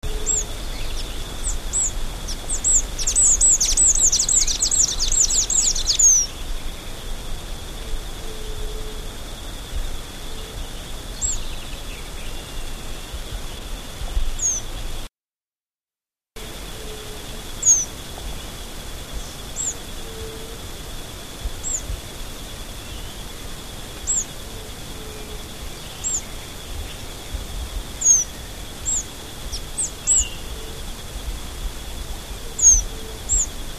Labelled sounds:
Burnished-buff Tanager (Stilpnia cayana)
- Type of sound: Song
- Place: Aguará Ñu, Canindeyú, Paraguay
- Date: 1997-08-14
- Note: score for full song. also calls further on